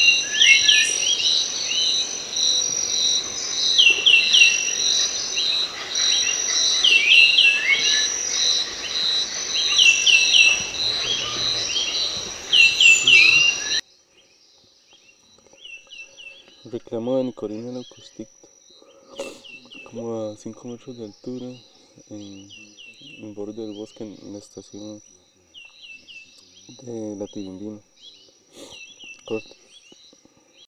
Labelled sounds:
White-breasted Wood Wren (Henicorhina leucosticta)
- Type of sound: call